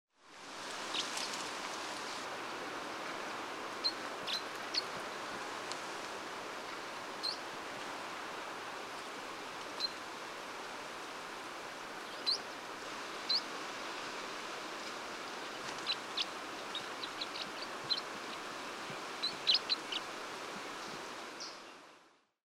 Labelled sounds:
Yellow-bellied Hyliota (Hyliota flavigaster)
- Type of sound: call
- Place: Mutinondo Wilderness area, Northern Province, Zambia
- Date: 2016-09-12 08:30